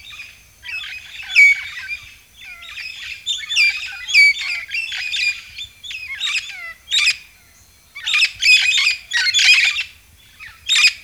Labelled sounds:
Red-lored Amazon (Amazona autumnalis)
- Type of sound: call